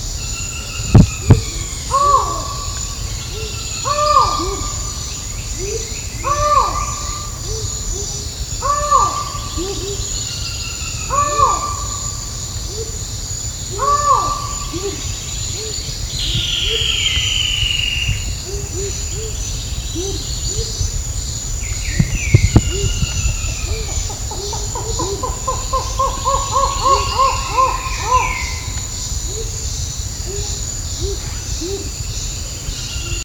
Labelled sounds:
Collared Forest Falcon (Micrastur semitorquatus)
- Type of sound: dawn song